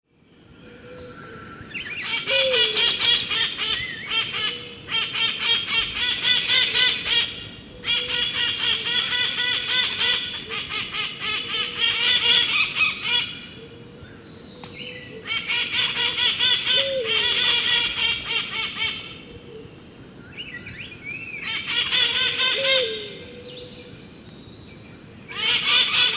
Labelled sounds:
Red-masked Parakeet (Psittacara erythrogenys)
- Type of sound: alarm call, alarm calls
- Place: Loja: Tambo Negro 10 km E Macará, Ecuador
- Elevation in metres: 650
- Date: 1991-03-09 7:00